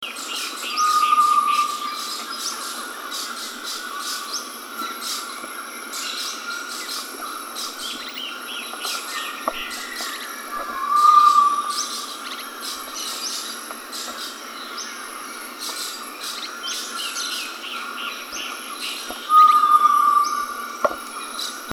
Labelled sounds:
Grey Tinamou (Tinamus tao)
- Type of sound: song
- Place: Purus River, Boca do Acre, State of Amazonas, Brazil
- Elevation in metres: 150
- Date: 2017-07-26 07:00
- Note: FCF02260 - Fonoteca Casa da Floresta